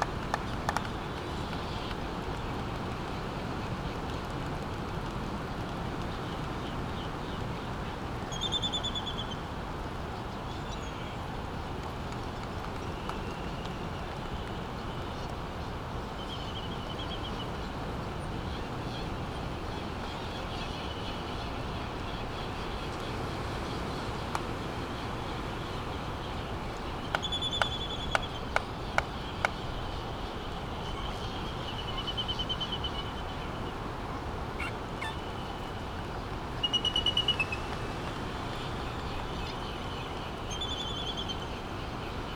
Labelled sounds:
Laysan Albatross (Phoebastria immutabilis)
- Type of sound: display